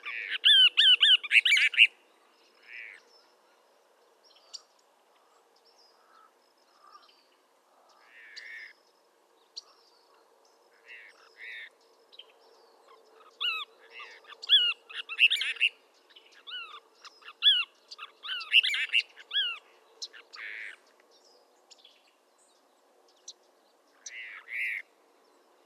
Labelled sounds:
Cassin's Kingbird (Tyrannus vociferans)